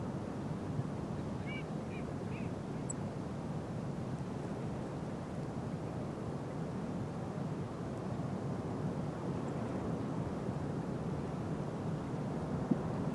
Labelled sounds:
Song Thrush (Turdus philomelos)
- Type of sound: nocturnal flight call
- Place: Derrynafinnia, County Cork, Ireland
- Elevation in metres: 0
- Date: 2022-10-17 04:30